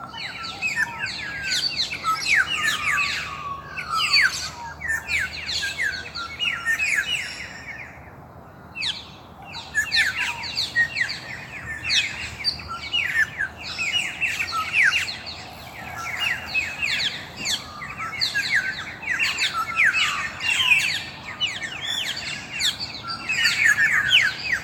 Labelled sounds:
Australasian Figbird (Sphecotheres vieilloti)
- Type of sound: song